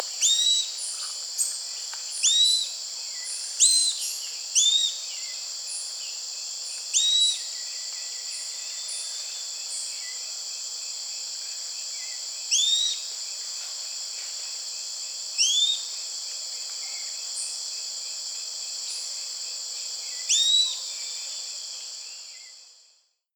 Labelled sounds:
Grey-crowned Flatbill (Tolmomyias poliocephalus)
- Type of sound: call
- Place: Reserva Natural Palmarí, Rio Javarí, AM, Brazil
- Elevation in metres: 80
- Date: 2018-10-16 07:00